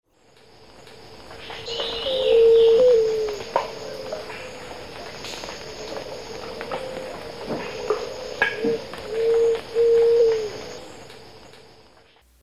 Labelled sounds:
West Peruvian Dove (Zenaida meloda)
- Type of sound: subsong
- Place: Manabí: S of San Vicente, Ecuador
- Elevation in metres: 0